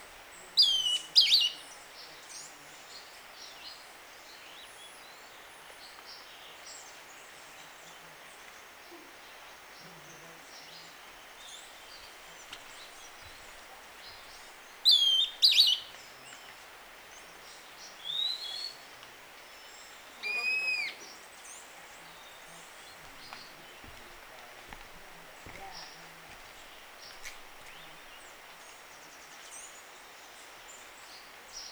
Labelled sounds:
Rusty-margined Flycatcher (Myiozetetes cayanensis)
- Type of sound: song